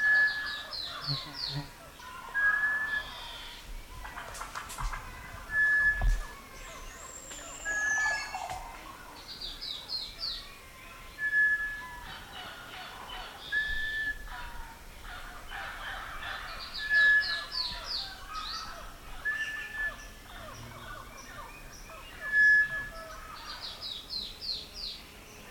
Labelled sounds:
Black-throated Antbird (Myrmophylax atrothorax)